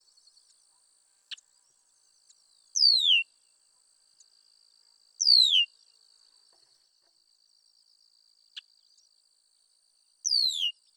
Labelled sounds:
Red-winged Blackbird (Agelaius phoeniceus)
- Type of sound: call
- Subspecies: gubernator
- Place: Parque Estatal Sierra Morelos, Toluca de Lerdo, Toluca, Estado de México, Mexico
- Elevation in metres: 2700
- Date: 2022-07-12 11:13